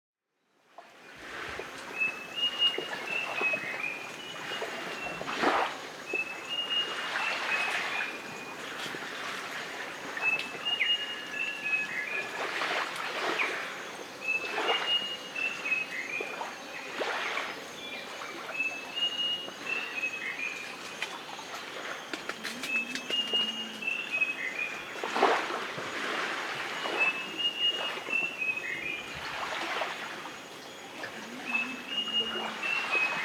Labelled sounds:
Rusty Mouse-warbler (Origma murina)
- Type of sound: song
- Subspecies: capitalis
- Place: near Marandan Weser, Batanta, Indonesia
- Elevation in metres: 30
- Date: 2019-08-26 08:30